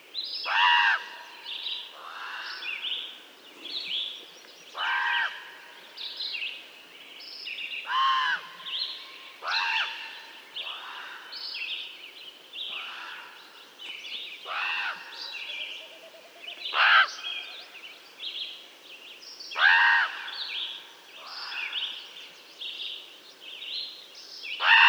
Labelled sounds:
Northern Raven (Corvus corax)
- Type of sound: call